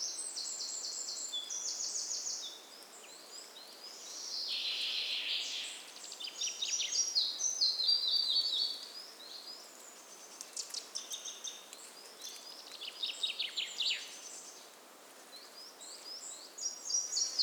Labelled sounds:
Red-breasted Flycatcher (Ficedula parva)
- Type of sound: song